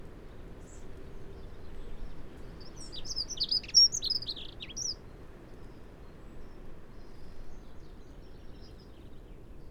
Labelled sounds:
Dunnock (Prunella modularis)
- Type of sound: song
- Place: Ryedale District (near West Lutton), North Yorkshire, England, United Kingdom
- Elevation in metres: 100
- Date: 2017-03-05 07:59